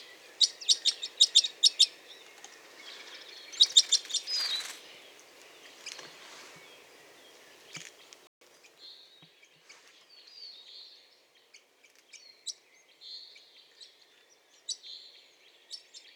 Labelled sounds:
Red Crossbill (Loxia curvirostra)
- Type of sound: flight call